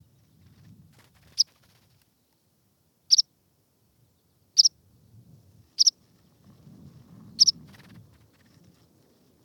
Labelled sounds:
Meadow Pipit (Anthus pratensis)
- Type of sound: alarm call
- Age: adult
- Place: Kielder Forest, Northumberland, England, United Kingdom
- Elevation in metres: 300
- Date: 1997-06-09 12:00
- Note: on ground by nest; very close, mic placed at 20cm